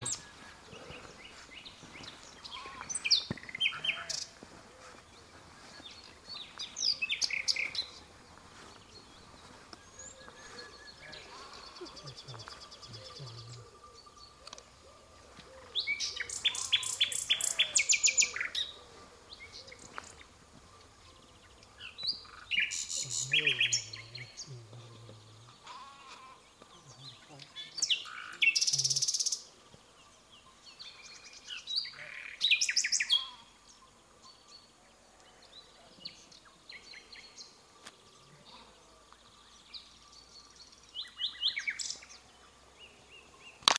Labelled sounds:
Common Nightingale (Luscinia megarhynchos)
- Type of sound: song
- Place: Serra de Tramuntana (near Fornalutx), Balearic Islands, Balearic Islands, Spain
- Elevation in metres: 750
- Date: 2022-05-10 08:00